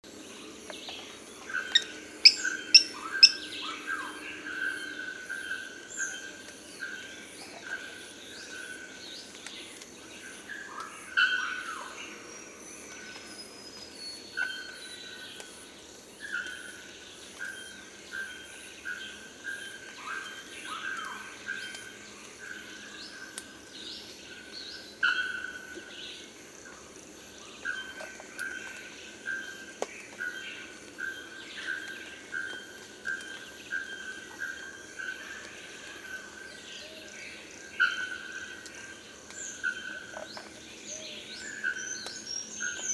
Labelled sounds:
Brown-breasted Bamboo Tyrant (Hemitriccus obsoletus)
- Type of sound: song
- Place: Estrada da Graciosa, Paraná state, Brazil
- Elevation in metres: 850
- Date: 2002-12-02 07:11
- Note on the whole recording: montane forest - in bamboo